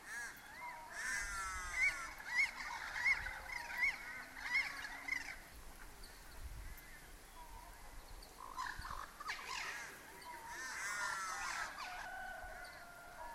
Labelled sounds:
Cuban Palm Crow (Corvus minutus)
- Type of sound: call
- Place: 3km south of Najasa, Camaguey, Cuba
- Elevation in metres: 123
- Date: 2010-12-08 06:16
- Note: distinct long note call